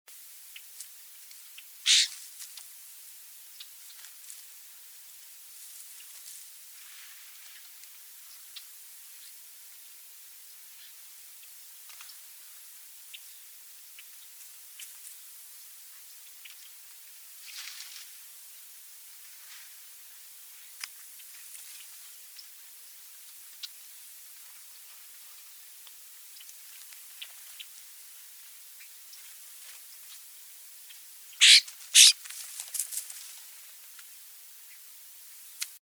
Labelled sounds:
Florida Scrub Jay (Aphelocoma coerulescens)
- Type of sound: call
- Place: VENUS, Highlands, Florida, United States
- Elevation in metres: 20
- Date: 1995-12-28